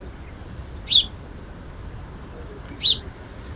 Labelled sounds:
Italian Sparrow (Passer italiae)
- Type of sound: call
- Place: Diaccia Botrona marsh, Castiglione della Pescaia, Italy
- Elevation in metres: 0
- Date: 2008-11-18
- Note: Calls from a perched male